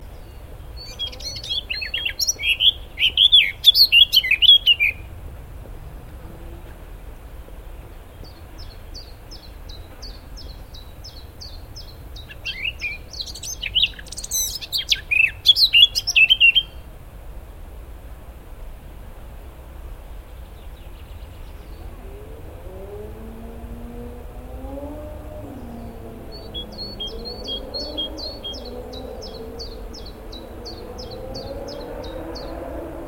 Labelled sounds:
Eurasian Blackcap (Sylvia atricapilla)
- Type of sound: song
- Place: Oostduinen, Meijendel, Den Haag, Netherlands
- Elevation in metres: 0
- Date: 2011-04-25 14:00